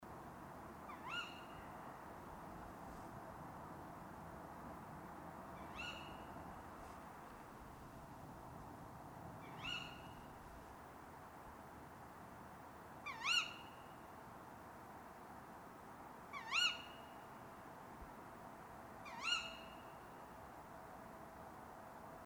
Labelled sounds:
Tawny Owl (Strix aluco)
- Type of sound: song
- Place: Queen's Wood, Greater London, England, United Kingdom
- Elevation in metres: 80
- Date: 2015-02-08 19:00